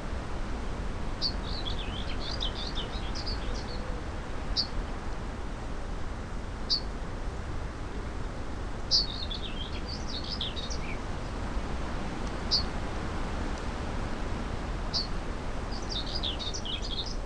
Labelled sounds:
Common Chiffchaff (Phylloscopus collybita)